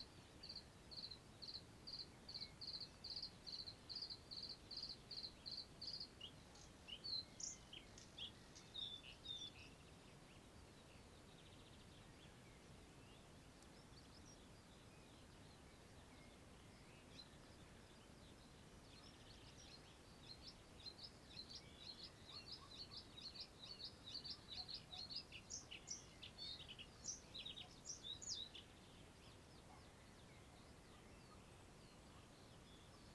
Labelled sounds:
Bluethroat (Luscinia svecica)
- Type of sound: song